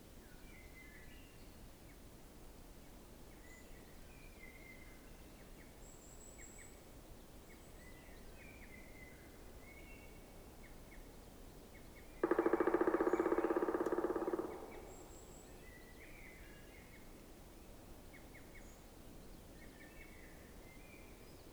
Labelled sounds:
Black Woodpecker (Dryocopus martius)